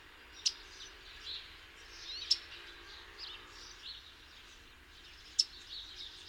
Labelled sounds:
Myrtle Warbler (Setophaga coronata)
- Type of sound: call
- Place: Iztapalapa (near Ciudad de México), Ciudad de México, Mexico
- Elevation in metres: 2200
- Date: 2021-01-27 07:30